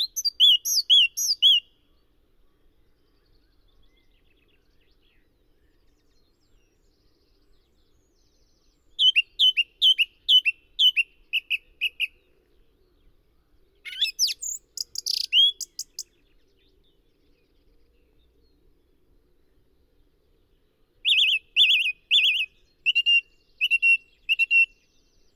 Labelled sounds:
Song Thrush (Turdus philomelos)
- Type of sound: song